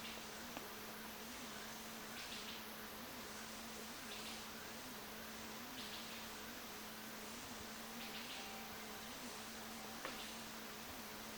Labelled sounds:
Bright-rumped Attila (Attila spadiceus)